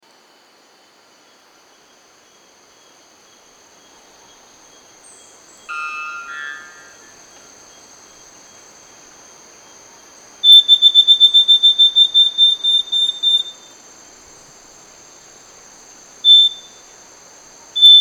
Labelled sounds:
Wing-banded Wren (Microcerculus bambla)
- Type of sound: song
- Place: Mont Itoupé, French Guiana
- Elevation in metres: 700
- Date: 2010-10-06